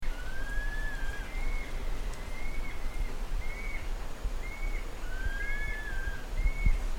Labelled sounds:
Rufous-tailed Flatbill (Ramphotrigon ruficauda)
- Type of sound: song
- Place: Madre de Dios, Cordillera de Pantiacolla, Peru
- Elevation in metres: 928
- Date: 2011-07-20 10:45